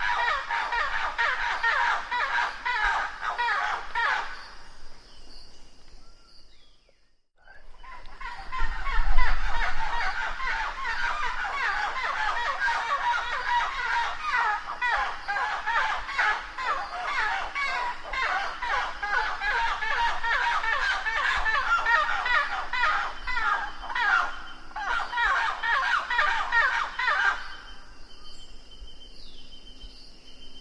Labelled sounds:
Red-throated Caracara (Ibycter americanus)
- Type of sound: call